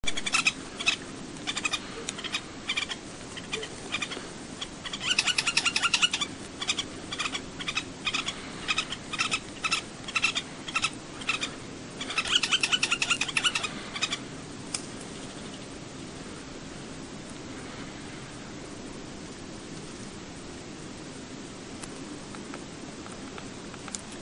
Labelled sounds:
White-backed Woodpecker (Dendrocopos leucotos)
- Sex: male
- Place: Cherepovets, gorod Cherepovets, Vologodskaya oblast', Russian Federation
- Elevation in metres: 110
- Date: 2007-02-04 12:00